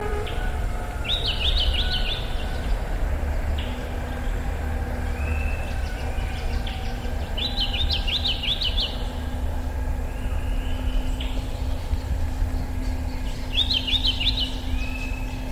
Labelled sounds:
Lemon-bellied Flyrobin (Microeca flavigaster)
- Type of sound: song
- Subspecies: tarara
- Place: Amamapare, Freeport, Papua, Indonesia
- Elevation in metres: 10
- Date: 1997-01-24 07:58